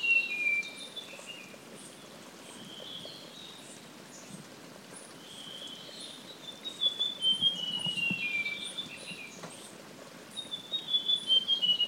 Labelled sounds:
Russet-crowned Warbler (Myiothlypis coronata)
- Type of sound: song